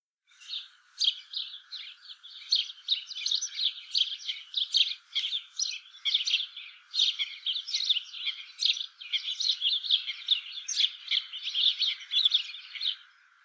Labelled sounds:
House Sparrow (Passer domesticus)
- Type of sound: call
- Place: Oud Zuilen, Maarssen, Utrecht, Netherlands
- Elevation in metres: 0
- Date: 2016-01-08 14:00
- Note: Indivuals from this colony twittering